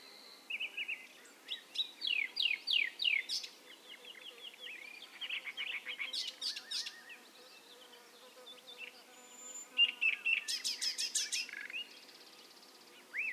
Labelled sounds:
Common Nightingale (Luscinia megarhynchos)
- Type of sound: song